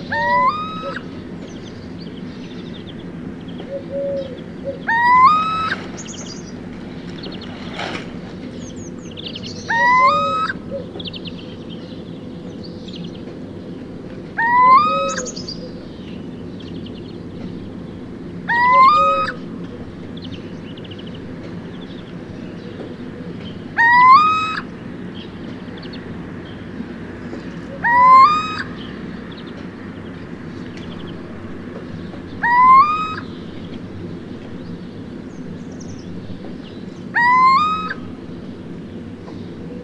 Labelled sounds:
Little Owl (Athene noctua)
- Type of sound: song